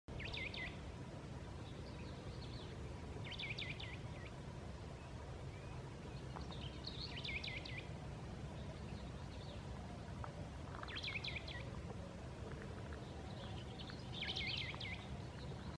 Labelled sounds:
Crissal Thrasher (Toxostoma crissale)
- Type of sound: call
- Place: Havasu NWR, Mohave County, Arizona, United States
- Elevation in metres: 140
- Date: 2015-04-29 07:55